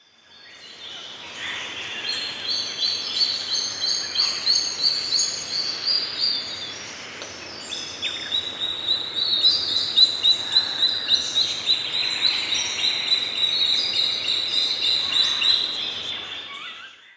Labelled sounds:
Grey Goshawk (Accipiter novaehollandiae)
- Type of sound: call
- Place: Royal National Park (near Wollongong), New South Wales, Australia
- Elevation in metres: 40
- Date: 2013-09-02 07:00